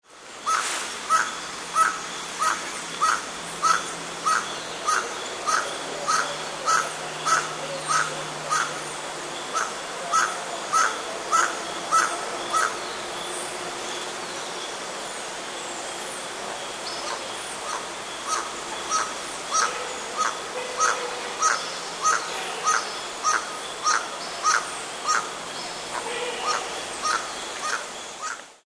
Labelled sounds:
Crimson-rumped Toucanet (Aulacorhynchus haematopygus)
- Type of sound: call
- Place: PRN Barbas-Bremen // Circuito Turistico Sur Oriente, Pereira, Risaralda, Colombia
- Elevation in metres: 2000
- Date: 2019-02-28 08:00